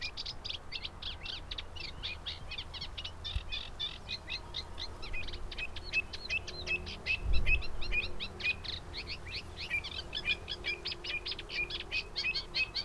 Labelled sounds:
Eurasian Reed Warbler (Acrocephalus scirpaceus)
- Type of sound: call, song
- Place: Gmina Rydzyna (near Dąbcze), leszczyński, Wielkopolskie, Poland
- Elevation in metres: 90
- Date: 2020-07-05 14:25
- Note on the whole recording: Recording modifications: No modifications. ZOOM H1n. Habitat: Reed beds by the partly dry reservoir